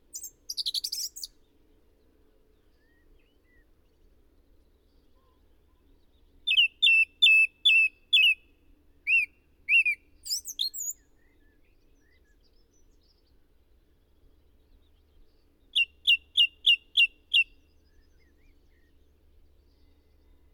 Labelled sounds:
Song Thrush (Turdus philomelos)
- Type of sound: song